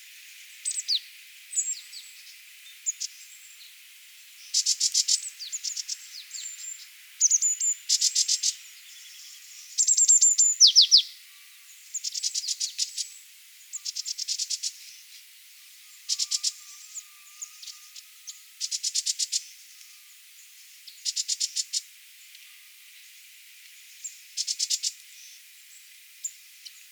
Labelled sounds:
Green-backed Tit (Parus monticolus)
- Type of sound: alarm call, call
- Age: adult
- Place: Bomdila, India
- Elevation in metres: 2100
- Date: 2024-02-15 15:30
- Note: calls of a larger group after approaching in response to Collared Owlet playback